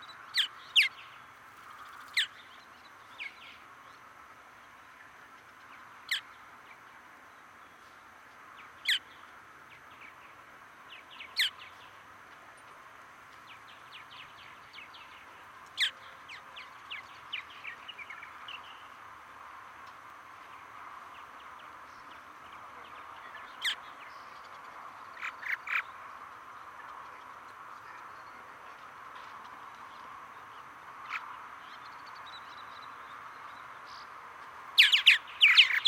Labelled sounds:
Purple Martin (Progne subis)